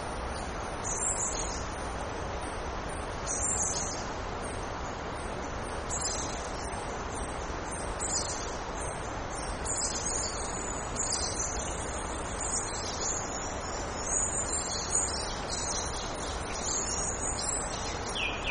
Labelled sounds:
Ochre-breasted Tanager (Chlorothraupis stolzmanni)